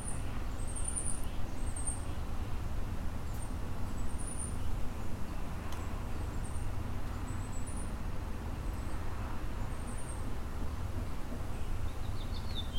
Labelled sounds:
House Finch (Haemorhous mexicanus)
- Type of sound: song